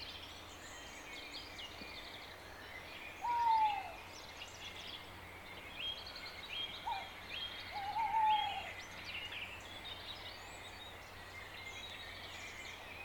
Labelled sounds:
Tawny Owl (Strix aluco)
- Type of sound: song